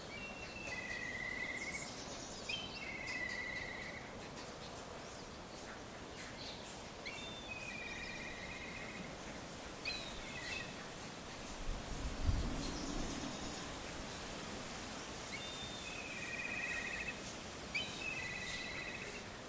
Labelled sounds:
Yellow-billed Kite (Milvus aegyptius)
- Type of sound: call, song
- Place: Nairobi, Nairobi, Kenya
- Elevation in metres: 1700
- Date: 2014-11-30 11:30